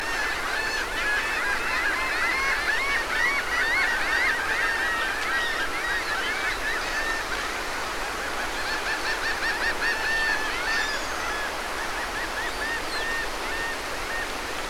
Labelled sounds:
Laughing Gull (Leucophaeus atricilla)
- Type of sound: call
- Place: Boca del Cielo, Chiapas, Mexico
- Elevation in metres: 0
- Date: 2001-03-17 11:00
- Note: ID certainty 100%. (Archiv. tape 123 side B track 47 seq. A)